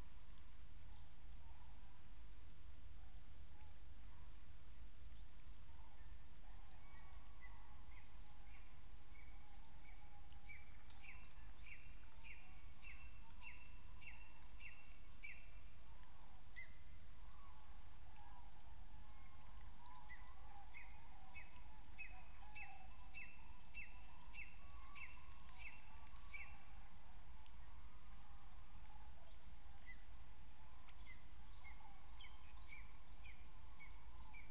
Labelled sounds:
Greater Spotted Eagle (Clanga clanga)